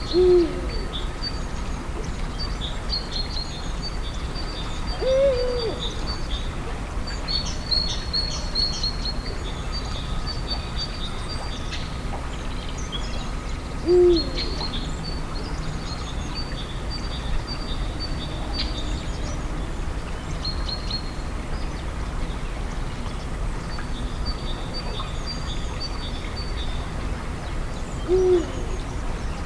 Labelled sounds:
Eurasian Eagle-Owl (Bubo bubo)
- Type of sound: song